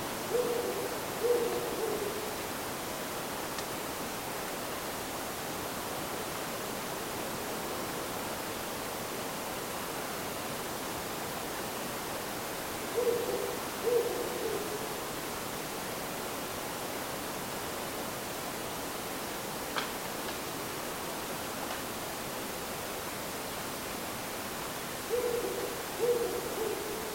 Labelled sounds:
African Wood Owl (Strix woodfordii)
- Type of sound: call